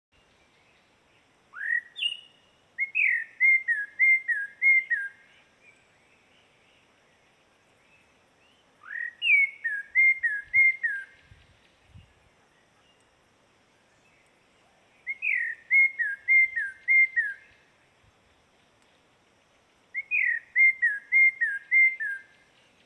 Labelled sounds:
Rüppell's Robin-Chat (Cossypha semirufa)
- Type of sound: song
- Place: kwakilusu, oloitoktok, Kenya
- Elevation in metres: 1400
- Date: 2020-04-20 14:56
- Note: Habitat: riverine woodland